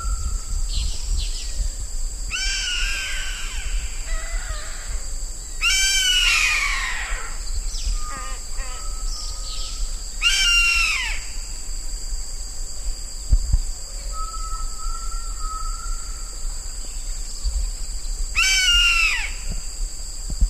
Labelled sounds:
Black Caracara (Daptrius ater)
- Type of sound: call